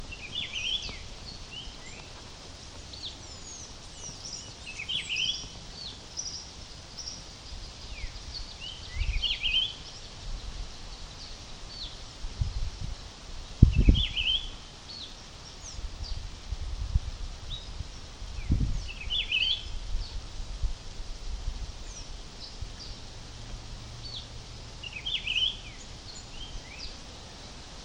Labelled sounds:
Rufous-browed Peppershrike (Cyclarhis gujanensis)
- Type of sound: song
- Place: Hacienda Guáquira, Yaracuy, Venezuela
- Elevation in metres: 500
- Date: 2016-05-05 15:33
- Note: Dosel del bosque húmedo